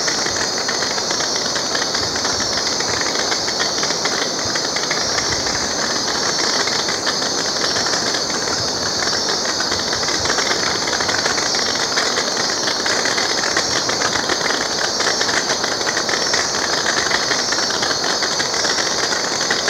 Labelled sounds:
Oilbird (Steatornis caripensis)
- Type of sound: calls
- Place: Morona-Santiago: e-slope Cord. de Cutucú: Unnsuants, Ecuador
- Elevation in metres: 525
- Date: 2002-01-30 19:02